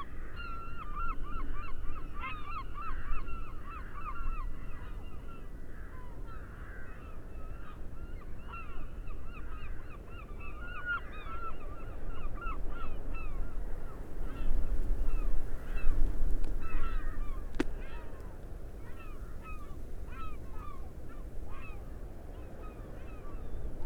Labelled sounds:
Rook (Corvus frugilegus)